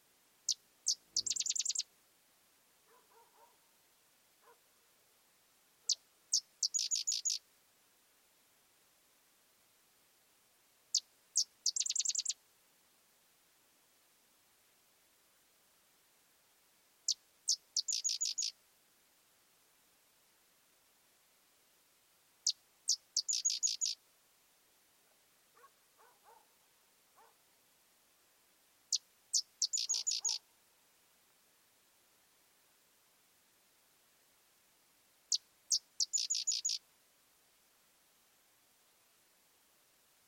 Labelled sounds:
Sedge Wren (Cistothorus stellaris)
- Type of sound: song